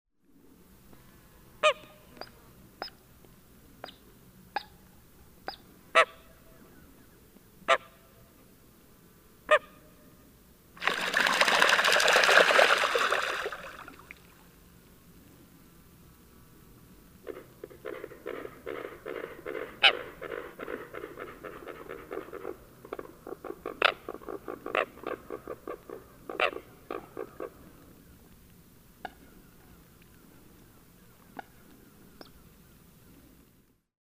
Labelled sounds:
American Coot (Fulica americana)
- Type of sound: call
- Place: Peña Blanca Lake, Arizona, United States
- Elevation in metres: 1200
- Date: 2017-12-27 12:17
- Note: one harassing two others